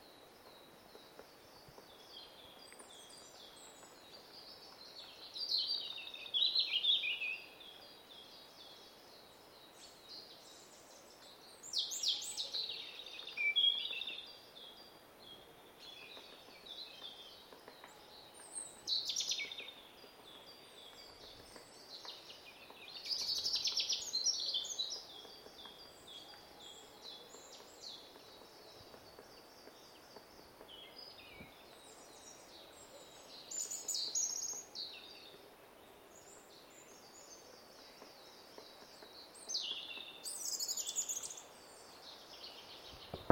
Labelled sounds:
European Robin (Erithacus rubecula)
- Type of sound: song
- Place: Gmina Krzeszowice (near Psary), chrzanowski, małopolskie, Poland
- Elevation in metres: 420
- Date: 2022-04-09 17:30